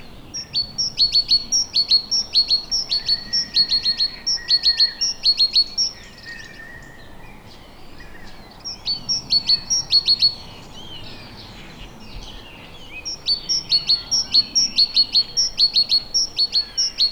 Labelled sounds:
Great Tit (Parus major)
- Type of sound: song